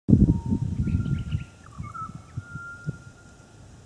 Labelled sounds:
Pied Butcherbird (Cracticus nigrogularis)
- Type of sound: song
- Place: Biboohra, Queensland, Australia
- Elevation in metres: 400
- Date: 2014-10-07 09:30
- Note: Near the start of the Pandanus track, heard this beautiful far-carrying slow whistle. It repeated with minor variations every few minutes. The recording is loudened a bit. Would love to know what species it is